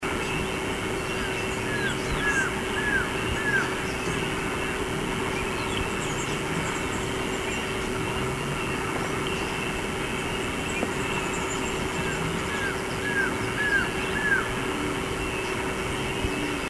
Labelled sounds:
Masked Trogon (Trogon personatus)
- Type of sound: song
- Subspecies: temperatus
- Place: Tungurahua: nw-slope of Volcán Tungurahua, Ecuador
- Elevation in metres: 3100
- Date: 1990-10-18 6:15